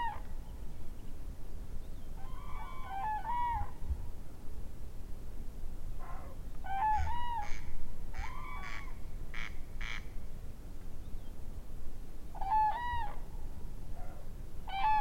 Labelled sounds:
Common Crane (Grus grus)
- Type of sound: call